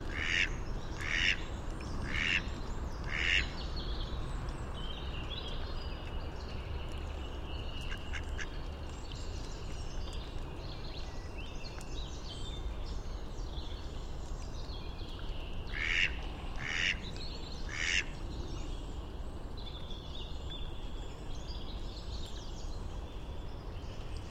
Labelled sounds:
Mallard (Anas platyrhynchos)
- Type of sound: call
- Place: Valle du gesvres entre pont de forges et Pont de la Verriere, La Chapelle-sur-Erdre, Loire-Atlantique, Pays de la Loire, France
- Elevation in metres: 10
- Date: 2016-01-10 09:30
- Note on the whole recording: wildtronics flight on the water around seconde 47